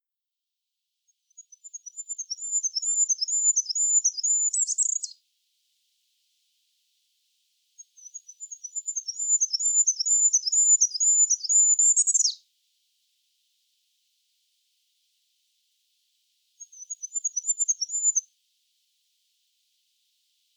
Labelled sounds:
Goldcrest (Regulus regulus)
- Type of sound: song
- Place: Neubois, Bas-Rhin, Grand Est, France
- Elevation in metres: 550
- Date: 2017-04-18 17:19